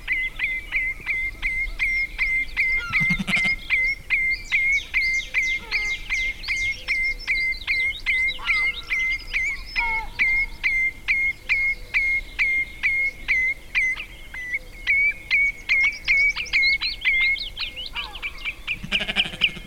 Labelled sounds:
Common Redshank (Tringa totanus)